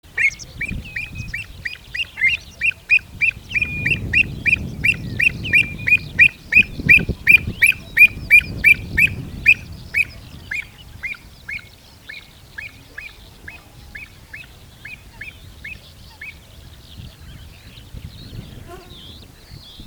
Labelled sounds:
Pied Avocet (Recurvirostra avosetta)
- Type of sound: alarm call
- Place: Priyutnenskiy rayon, Respublika Kalmykiya, Russian Federation
- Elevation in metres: 10
- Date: 2017-04-13 06:00